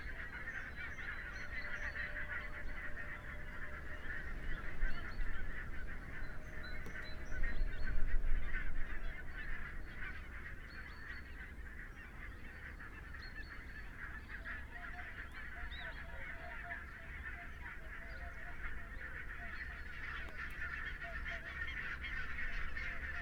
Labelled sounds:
Barnacle Goose (Branta leucopsis)